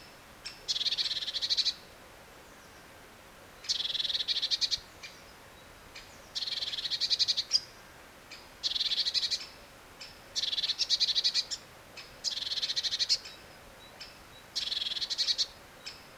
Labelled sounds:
Eurasian Blue Tit (Cyanistes caeruleus)